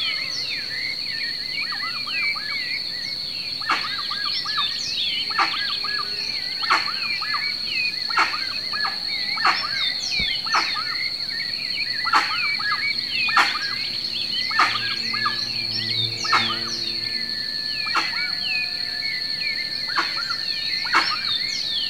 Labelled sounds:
Yungas Guan (Penelope bridgesi)
- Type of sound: call